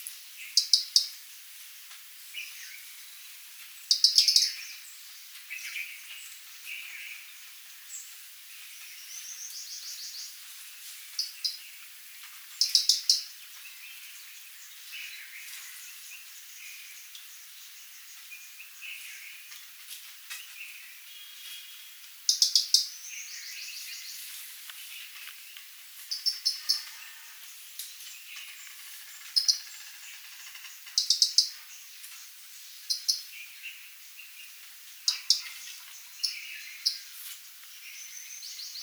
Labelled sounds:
Tickell's Blue Flycatcher (Cyornis tickelliae)
- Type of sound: call